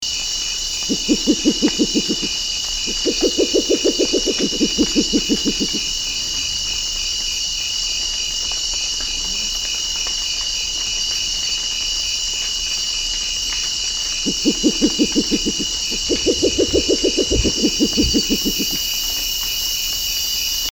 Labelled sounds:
Spectacled Owl (Pulsatrix perspicillata)
- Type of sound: duetting, song
- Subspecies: perspicillata
- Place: José Miguel de Velasco, Santa Cruz Department, Bolivia
- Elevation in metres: 170
- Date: 2017-04-05 20:30